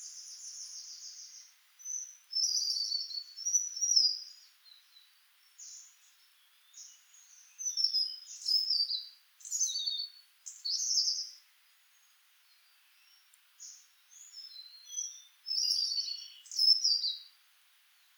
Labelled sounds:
White-gorgeted Flycatcher (Anthipes monileger)
- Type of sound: song